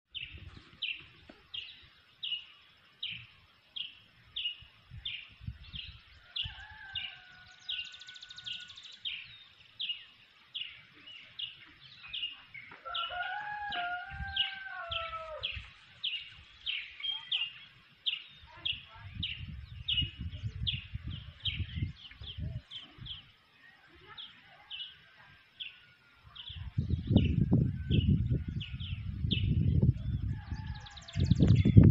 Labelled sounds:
Yellow-spotted Bush Sparrow (Gymnoris pyrgita)
- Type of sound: call
- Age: adult
- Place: Mandegee farm, oloitoktok, Kenya
- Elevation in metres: 1500
- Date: 2020-11-13 14:08